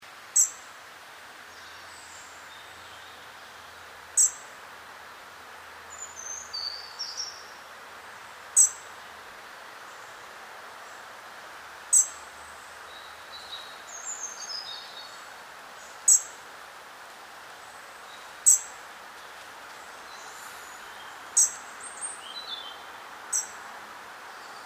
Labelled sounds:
European Robin (Erithacus rubecula)
- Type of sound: call
- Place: Riu Llobregat, Monistrol de Montserrat, Catalunya, Spain
- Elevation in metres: 110
- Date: 2016-10-23 17:30
- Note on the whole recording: In background another robin singing